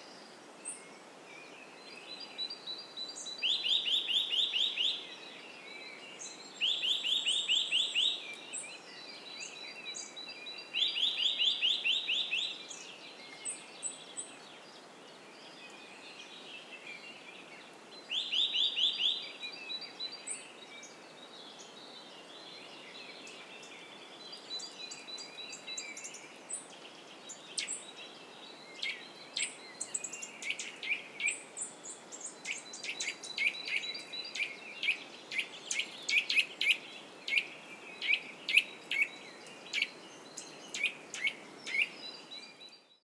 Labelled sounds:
Eurasian Nuthatch (Sitta europaea)